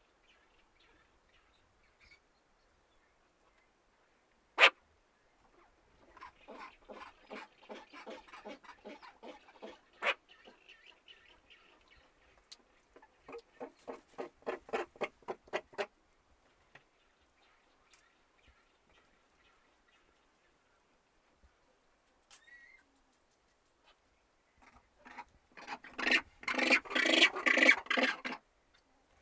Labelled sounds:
Black-faced Sheathbill (Chionis minor)
- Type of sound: call